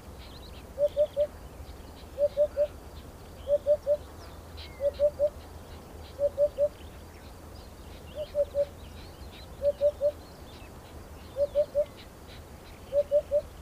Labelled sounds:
Eurasian Hoopoe (Upupa epops)
- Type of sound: song